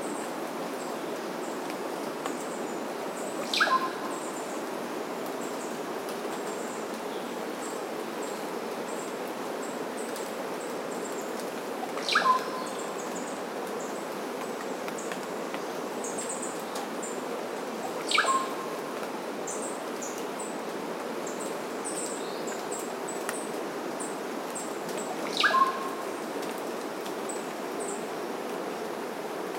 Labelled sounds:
Russet-backed Oropendola (Psarocolius angustifrons)
- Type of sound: call